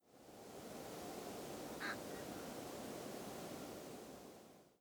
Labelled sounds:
Little Egret (Egretta garzetta)
- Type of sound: nocturnal flight call
- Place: Tarnos, Landes, Nouvelle-Aquitaine, France
- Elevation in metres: 40
- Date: 2020-09-27 00:29
- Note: Filters used : high pass filter : 1000kHz - 12 dB, amplify : 10dB, fade in, fade out